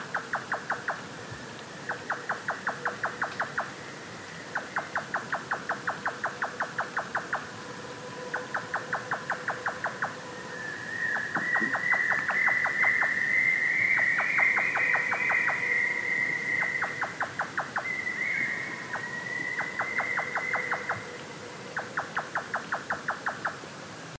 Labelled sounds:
Grey Nightjar (Caprimulgus jotaka)
- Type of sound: song